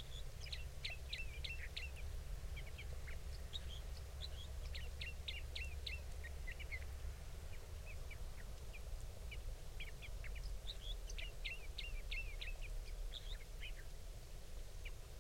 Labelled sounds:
Red Crossbill (Loxia curvirostra)